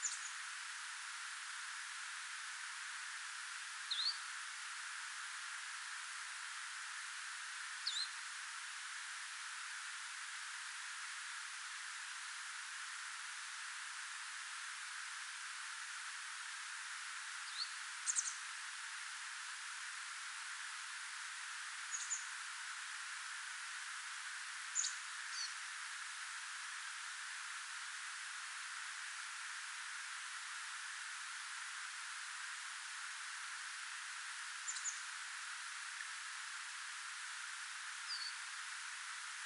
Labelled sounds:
Coal Tit (Periparus ater)
- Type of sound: call